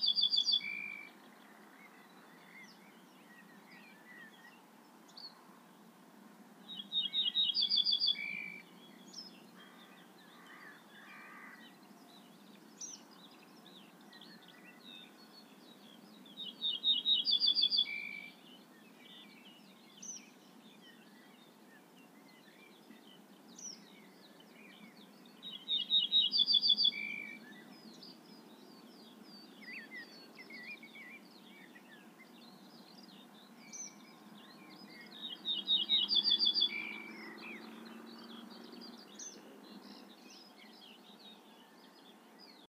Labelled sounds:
Ortolan Bunting (Emberiza hortulana)
- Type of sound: song